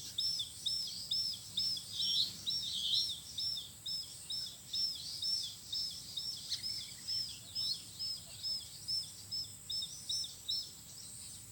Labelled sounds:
Comb-crested Jacana (Irediparra gallinacea)
- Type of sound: call